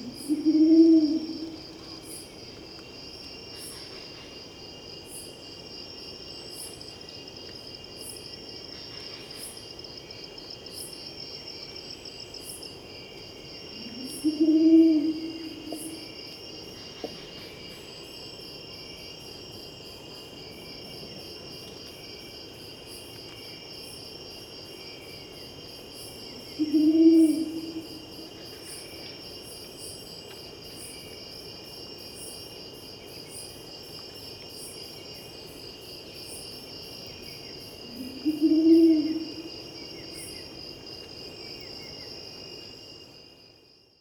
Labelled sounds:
Brown Wood Owl (Strix leptogrammica)
- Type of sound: song